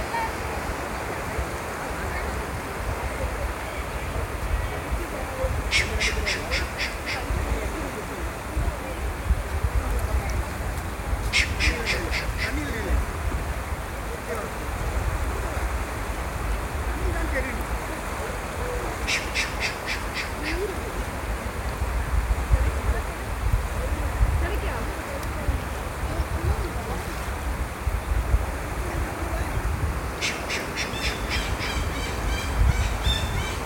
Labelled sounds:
Stork-billed Kingfisher (Pelargopsis capensis)
- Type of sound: alarm call